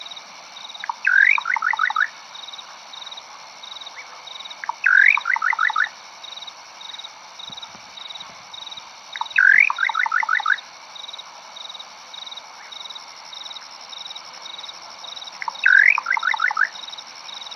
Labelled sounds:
Little Nightjar (Setopagis parvula)
- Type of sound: song
- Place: Palhoça, Santa Catarina, Brazil
- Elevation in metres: 0
- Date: 2012-10-15 21:30